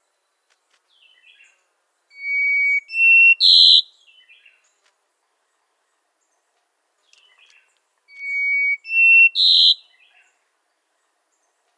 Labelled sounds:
Chestnut-breasted Wren (Cyphorhinus thoracicus)
- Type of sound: song